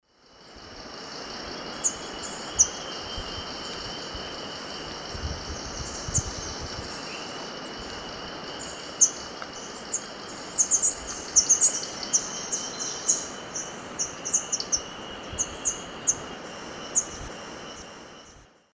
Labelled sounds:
Vermilion Tanager (Calochaetes coccineus)
- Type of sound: call
- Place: Napo: lower Cordillera de los Huacamayos, Ecuador
- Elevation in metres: 1350
- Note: Moore et al. 2013: Bird Sounds of Ecuador DVD Perched and in flight